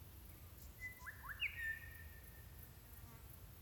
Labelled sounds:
Grey Shrikethrush (Colluricincla harmonica)
- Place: Gembrook, Cardinia Shire, Victoria, Australia
- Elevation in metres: 200
- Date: 2024-01-12 09:30